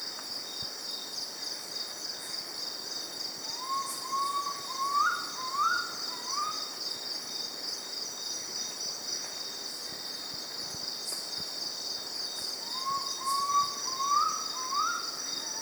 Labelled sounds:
Oriental Bay Owl (Phodilus badius)
- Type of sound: song
- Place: Jelebu District (near Simpang Pertang), Negeri Sembilan, Malaysia
- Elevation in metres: 130
- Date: 1984-08-07 06:20